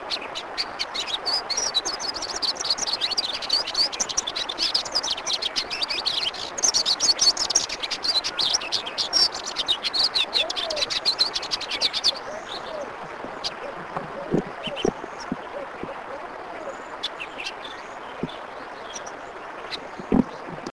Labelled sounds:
Yellow-bellied Siskin (Spinus xanthogastrus)
- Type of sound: call
- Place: San Isidro - Andes, Venezuela
- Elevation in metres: 1500